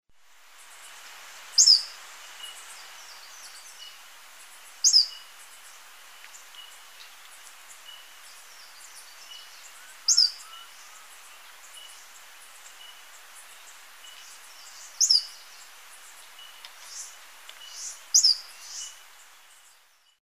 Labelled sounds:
Yellow-bellied Chat-Tyrant (Silvicultrix diadema)
- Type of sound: dawn song
- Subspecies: gratiosa
- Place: Pichincha: Tandayapa ridge 3 km SSW Tandayapa, Ecuador
- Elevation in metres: 2250
- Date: 1998-05-25